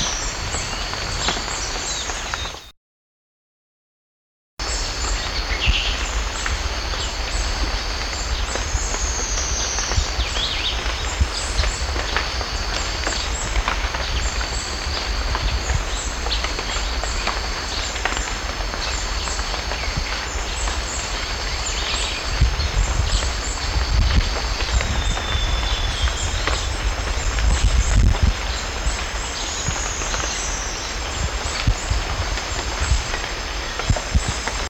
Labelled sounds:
Rufous-backed Stipplethroat (Epinecrophylla haematonota)